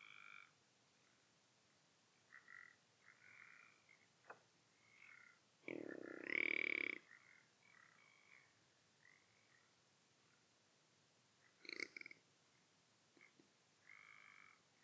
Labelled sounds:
Rock Ptarmigan (Lagopus muta)